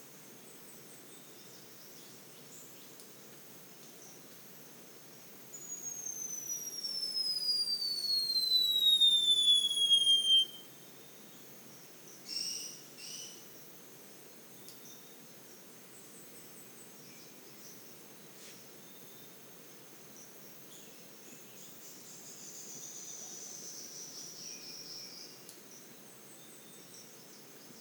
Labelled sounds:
Sharpbill (Oxyruncus cristatus)
- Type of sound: song